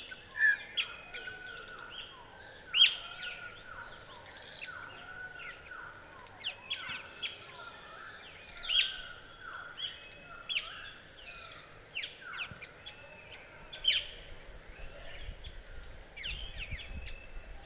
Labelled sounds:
Australasian Figbird (Sphecotheres vieilloti)
- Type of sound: call